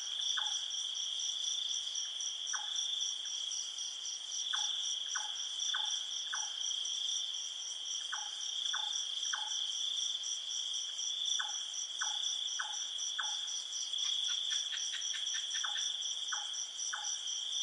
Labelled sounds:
Large-tailed Nightjar (Caprimulgus macrurus)
- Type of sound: song